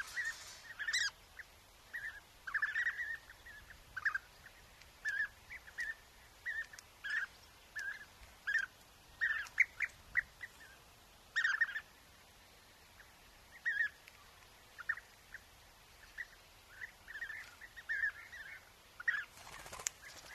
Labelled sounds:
European Bee-eater (Merops apiaster)